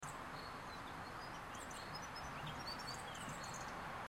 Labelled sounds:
Speckled Warbler (Pyrrholaemus sagittatus)
- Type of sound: song
- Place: Eynesbury, Victoria, Australia
- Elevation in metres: 80
- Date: 2015-11-29 13:30
- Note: A bird singing briefly in a forest